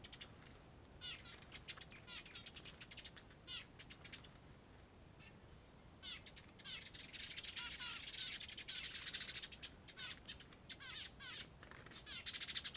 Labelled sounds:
Eurasian Tree Sparrow (Passer montanus)